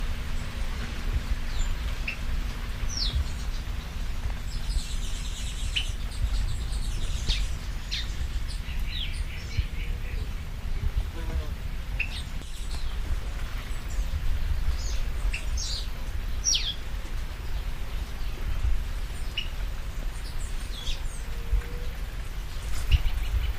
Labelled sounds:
Riverside Tyrant (Knipolegus orenocensis)
- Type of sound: call?
- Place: Riverisland opposite of Iquitos, Loreto, Peru
- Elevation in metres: 0
- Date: 2006-10-08 09:30
- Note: Bird very close but not seen in native, apparently, sugarcane-esque grass